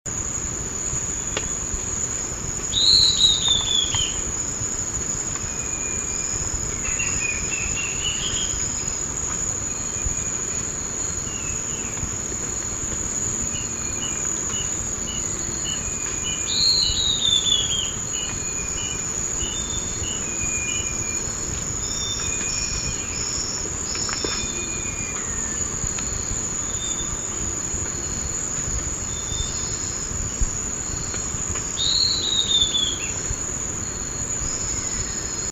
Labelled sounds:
Pacific Flatbill (Rhynchocyclus pacificus)
- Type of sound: song
- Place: Esmeraldas: 18.5 road km NNW Alto Tambo, Ecuador
- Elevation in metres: 450
- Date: 1992-02-17
- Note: Looked like and presumably was one of the two birds netted same day 2 m from where it was singing. Tape ref. XLVB 447-456